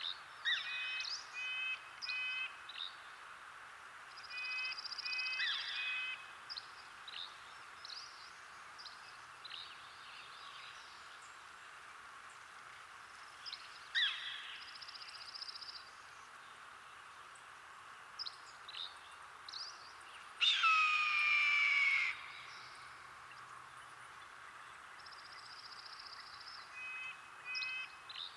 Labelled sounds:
Red-tailed Hawk (Buteo jamaicensis)
- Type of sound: call